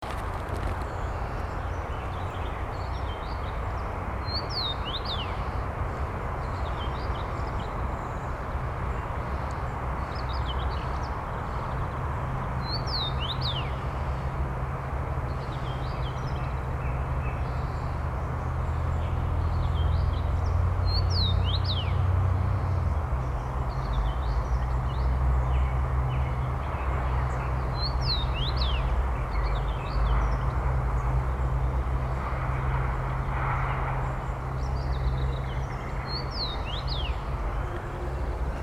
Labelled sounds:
Common Rosefinch (Carpodacus erythrinus)
- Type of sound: song
- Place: Botanicheskiy sad (near Cheboksary), Gorod Cheboksary, Chuvashia, Russian Federation
- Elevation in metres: 170
- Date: 2019-06-08 10:00